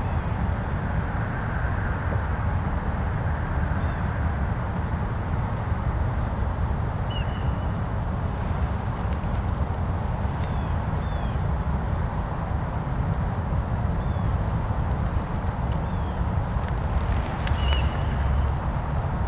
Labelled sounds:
American Black Duck (Anas rubripes)
- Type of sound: call